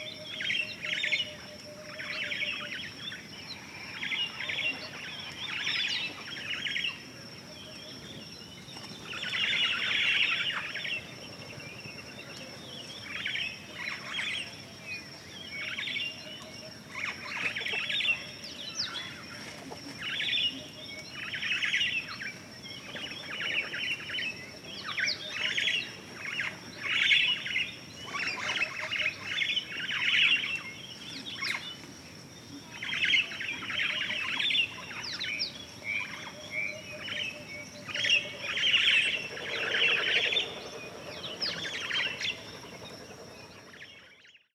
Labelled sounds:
Cape Starling (Lamprotornis nitens)
- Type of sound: call